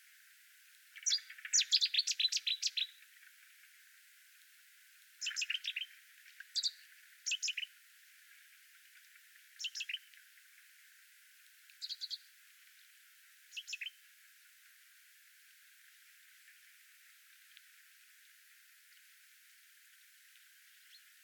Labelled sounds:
Cetti's Warbler (Cettia cetti)
- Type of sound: song
- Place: Momas, Pyrénées-Atlantiques, Nouvelle-Aquitaine, France
- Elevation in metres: 150
- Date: 2023-03-06 16:30